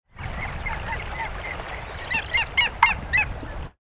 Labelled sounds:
Crab-plover (Dromas ardeola)
- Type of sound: call
- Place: Barr al Hikman, Oman
- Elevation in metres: 0
- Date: 2012-11-14 16:00
- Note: Another typical call